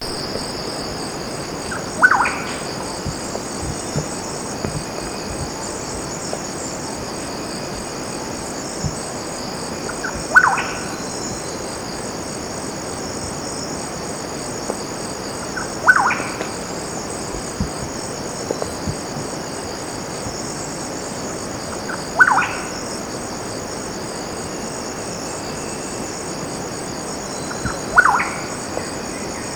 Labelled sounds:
Dusky-brown Oriole (Oriolus phaeochromus)
- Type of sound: song
- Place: Kali Batu Putih, Halmahera, Indonesia
- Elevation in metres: 90
- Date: 1997-07-28
- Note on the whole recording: Song variant, same bird as XC612415